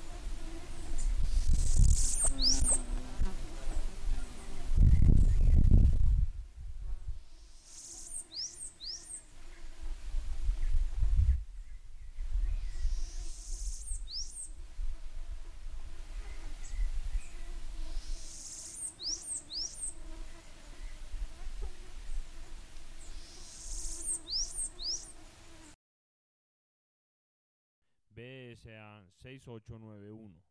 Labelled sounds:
Bananaquit (Coereba flaveola)